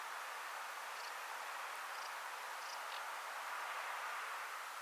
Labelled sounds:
Sedge Warbler (Acrocephalus schoenobaenus)
- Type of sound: nocturnal flight call
- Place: Hov, Uppsala, Uppsala län, Sweden
- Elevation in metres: 30
- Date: 2022-05-15 00:58
- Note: Similar even to Saxicola rubetra. XC724303